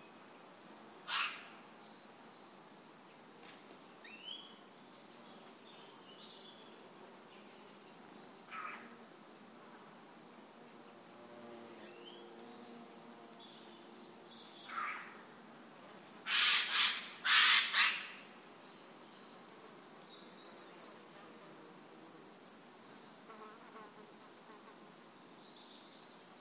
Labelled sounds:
Eurasian Jay (Garrulus glandarius)
- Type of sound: call